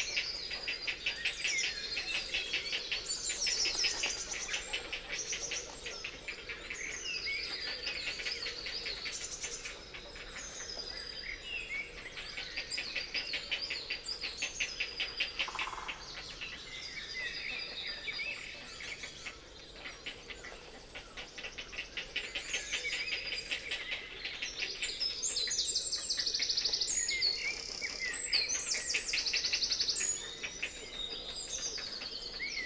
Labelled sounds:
Grey Heron (Ardea cinerea)